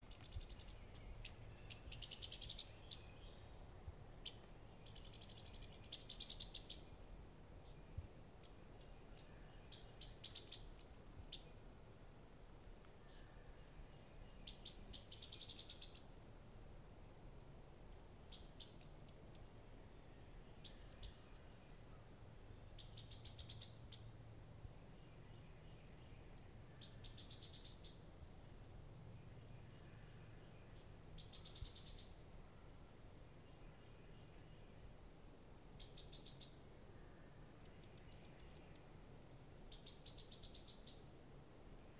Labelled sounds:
Black-and-white Warbler (Mniotilta varia)
- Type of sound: call
- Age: adult
- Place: Bankhead National Forest, Flint Creek Rd., Lawrence County, Alabama, United States
- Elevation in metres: 260
- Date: 2018-03-31 08:30
- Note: Two birds active in small trees near a roadway